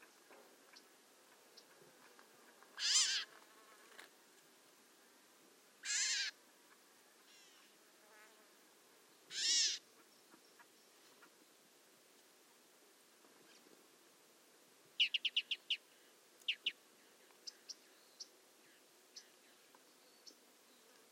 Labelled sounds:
Black-capped Gnatcatcher (Polioptila nigriceps)
- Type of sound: call